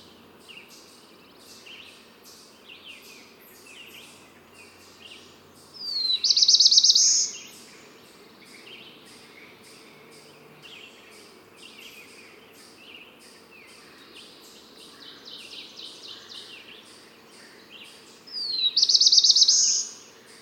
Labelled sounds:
Black-throated Blue Warbler (Setophaga caerulescens)
- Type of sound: song